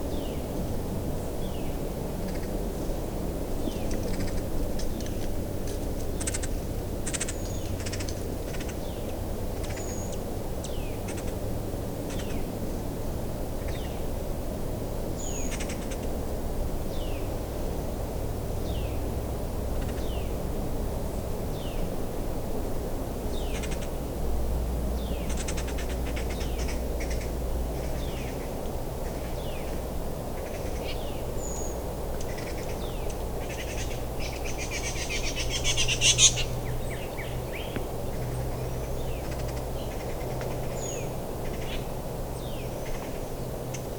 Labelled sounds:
Grey-barred Wren (Campylorhynchus megalopterus)
- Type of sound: call
- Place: Coajomulco, Huitzilac, Morelos, Mexico
- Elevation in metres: 2600
- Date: 2020-11-28 07:00